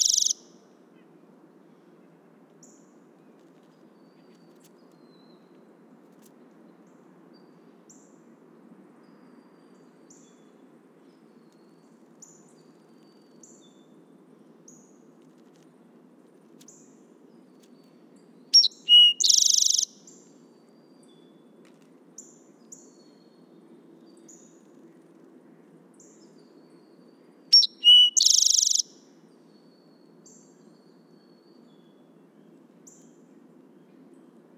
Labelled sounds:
Eastern Towhee (Pipilo erythrophthalmus)
- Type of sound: song